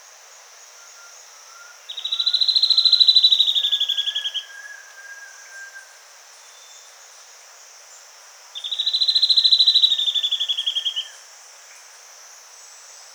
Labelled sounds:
Spot-winged Antbird (Myrmelastes leucostigma)
- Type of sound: song
- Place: Quebrada Mishquiyacu, Moyobamba, San Martin, Peru
- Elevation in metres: 1100
- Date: 2023-11-16 09:30